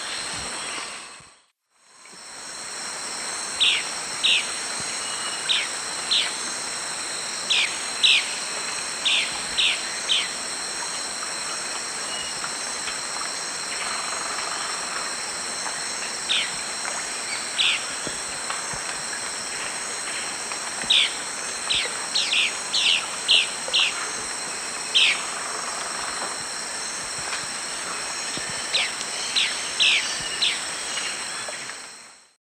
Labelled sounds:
Three-striped Flycatcher (Conopias trivirgatus)
- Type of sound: call